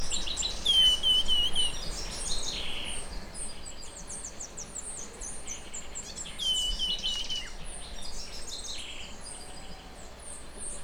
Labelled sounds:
Cinnamon Becard (Pachyramphus cinnamomeus)
- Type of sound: song
- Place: Yellow House trail, Mindo, Pichincha, Ecuador
- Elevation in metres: 1300
- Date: 2011-04-26 06:20
- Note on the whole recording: Near cultivated entrance of the Yellow House Trail. Bird perches about 10 feet up a tree overhanging the road entering the grounds